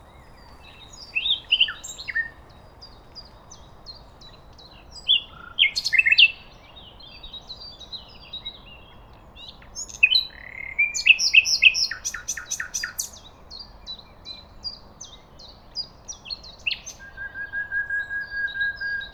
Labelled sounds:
Common Nightingale (Luscinia megarhynchos)
- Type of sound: song
- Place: Berlin, Berlin, Germany
- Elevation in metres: 30
- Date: 2017-04-26 06:30